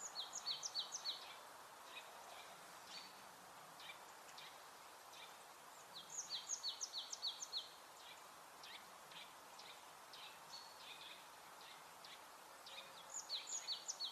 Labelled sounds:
Marsh Tit (Poecile palustris)